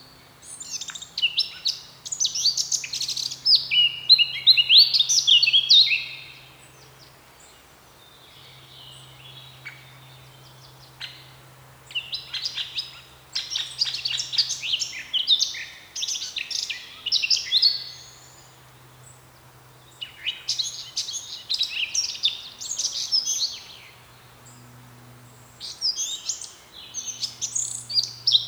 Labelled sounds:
Eurasian Blackcap (Sylvia atricapilla)
- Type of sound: song